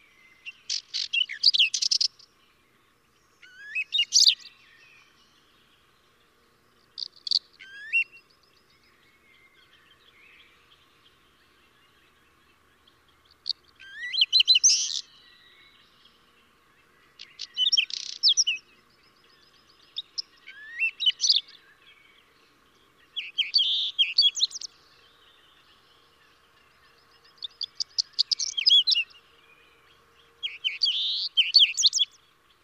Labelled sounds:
Whinchat (Saxicola rubetra)
- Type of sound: song